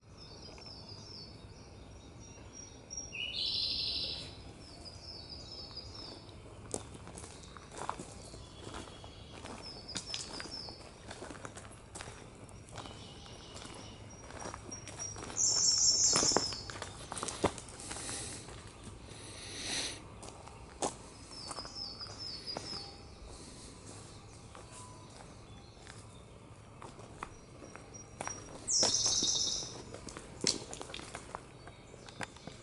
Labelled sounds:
Siberian Blue Robin (Larvivora cyane)
- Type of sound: song
- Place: Honshu (near Karuizawa), Kitasaku-gun, Nagano, Japan
- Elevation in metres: 1100
- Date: 2018-05-17 16:04